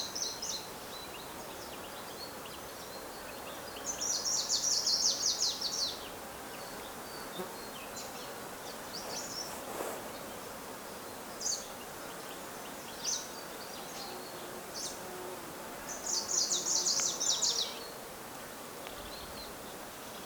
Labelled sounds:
Greenish Warbler (Phylloscopus trochiloides)